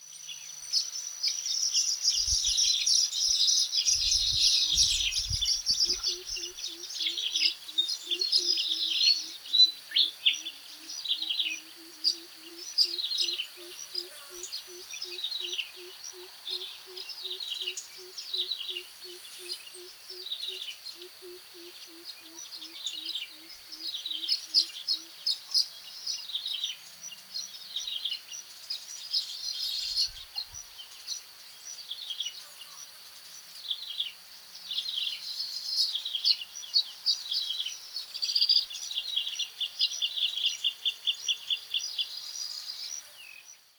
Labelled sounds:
Baya Weaver (Ploceus philippinus)
- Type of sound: call, song
- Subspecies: angelorum
- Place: Hat Kanxa, Vientiane Prefecture, Laos
- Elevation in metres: 170
- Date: 2024-03-23 08:15